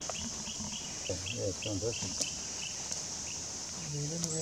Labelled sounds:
Rainbow Bee-eater (Merops ornatus)
- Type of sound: flight call
- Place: Gulpa Island State Forest, NSW, Australia
- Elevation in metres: 100
- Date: 2020-11-14 10:32